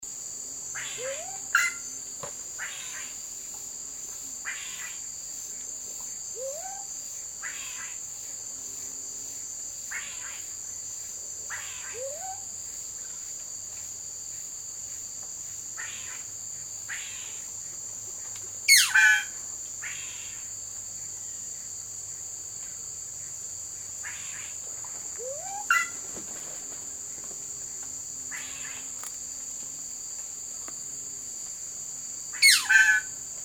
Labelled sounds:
Solitary Cacique (Cacicus solitarius)
- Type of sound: call, song
- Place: Bosque Ripario Rio Bodoquero - Vd San Jorge; Morelia, Caquetá, Colombia
- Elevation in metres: 240
- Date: 2021-11-21 11:00